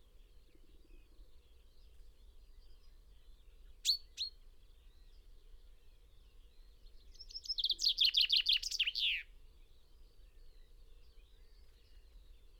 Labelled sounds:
Common Chaffinch (Fringilla coelebs)